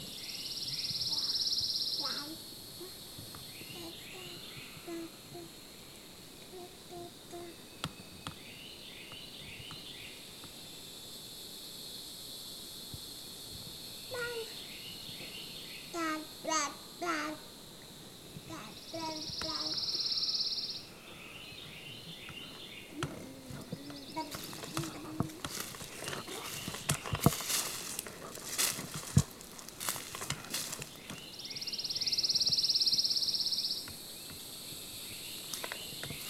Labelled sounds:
Pine Warbler (Setophaga pinus)
- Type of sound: song
- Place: Singleton, Grimes County, Texas, United States
- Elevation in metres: 100
- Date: 1990-05-13 09:00
- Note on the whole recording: Habitat was a pine forest. Recordist was carrying her young daughter and the baby was babbling in the background. Other non-target birds in the background. Equipment was Sony TCD5M recorder and a Sennheiser ME88 microphone. The original recording is now archived at the Dudley T. Dougherty Natural Sounds Collection at Normanna, Texas